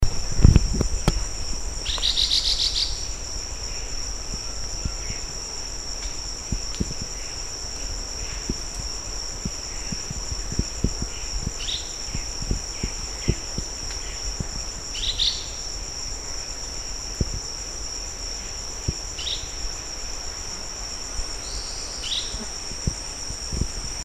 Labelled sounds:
Rufous-bellied Euphonia (Euphonia rufiventris)
- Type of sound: call, song
- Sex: female, male
- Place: Itaituba, Para, Brazil
- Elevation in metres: 70
- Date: 2012-10-11 08:30